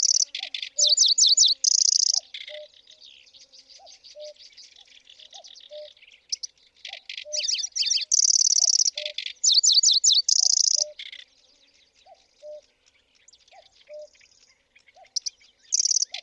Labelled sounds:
Pallas's Grasshopper Warbler (Helopsaltes certhiola)
- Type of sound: song